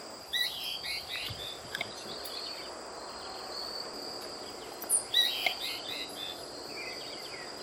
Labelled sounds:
Lesser Kiskadee (Philohydor lictor)
- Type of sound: call
- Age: adult
- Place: Reserva do Setor Sítio de Recreio Caraíbas-Goiânia, Goiás, Brazil
- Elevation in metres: 750
- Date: 2022-11-12 8:02
- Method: in the hand